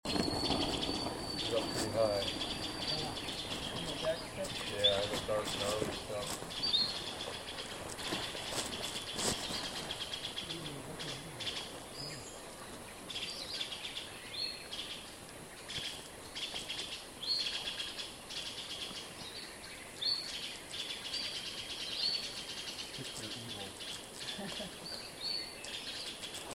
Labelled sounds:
Yellow-streaked Greenbul (Phyllastrephus flavostriatus)
- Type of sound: call
- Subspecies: olivaceogriseus
- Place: Mubwindi trail, Ruhija, Bwindi Impenetrable Forest, Uganda
- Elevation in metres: 2200
- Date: 2014-06-08 08:30